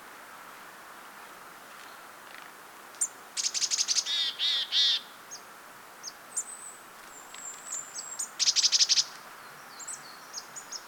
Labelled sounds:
Mountain Chickadee (Poecile gambeli)
- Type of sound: song